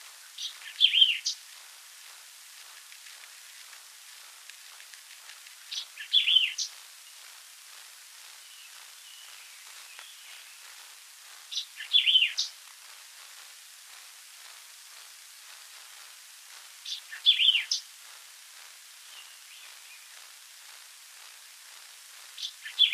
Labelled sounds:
White-eyed Vireo (Vireo griseus)
- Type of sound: song